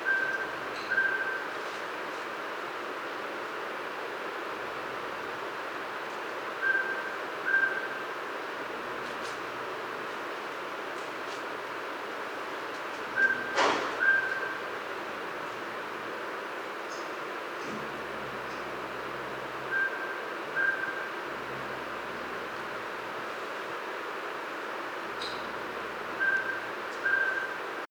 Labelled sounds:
Mountain Scops Owl (Otus spilocephalus)